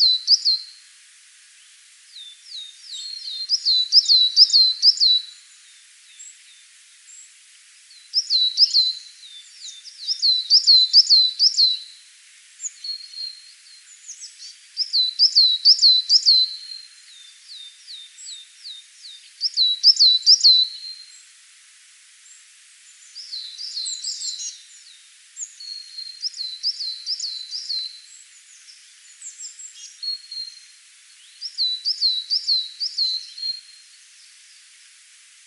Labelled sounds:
Coal Tit (Periparus ater)
- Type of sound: song